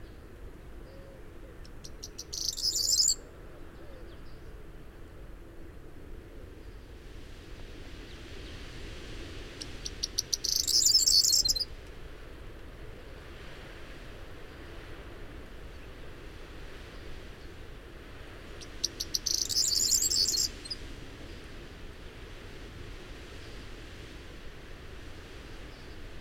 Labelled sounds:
Corn Bunting (Emberiza calandra)
- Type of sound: song